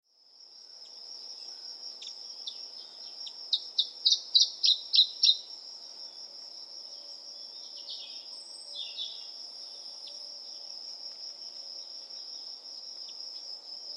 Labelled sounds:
Iberian Chiffchaff (Phylloscopus ibericus)
- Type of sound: song, subsong
- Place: Xinzo, Brión, A Coruña, Galicia, Spain
- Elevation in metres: 100
- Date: 2023-06-02 19:30